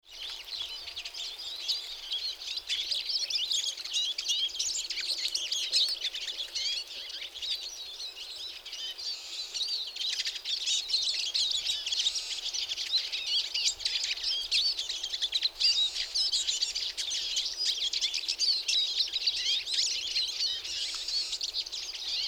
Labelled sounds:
Eurasian Siskin (Spinus spinus)
- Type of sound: call, song
- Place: Gmina Lipowiec Kościelny, mławski, mazowieckie, Poland
- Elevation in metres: 150
- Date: 2017-02-13 09:30